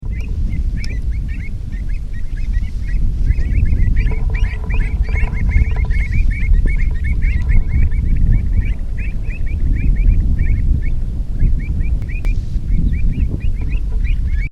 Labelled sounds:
Pied Avocet (Recurvirostra avosetta)
- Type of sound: call
- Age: adult
- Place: Ngorongoro, Arusha Region, Tanzania
- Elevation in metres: 1700
- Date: 2004-07-08 03:00
- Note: Recorded during fine afternoon around the lake in the crater. Recorded with Sony Minidisc MZ-R700; fed to iMac G4 set for aiff format, level normalizer applied; converted to mp3